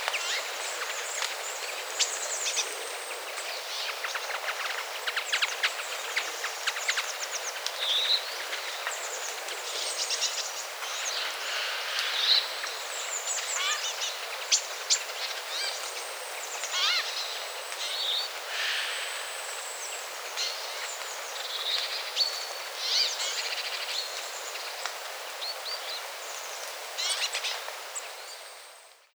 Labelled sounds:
Brambling (Fringilla montifringilla)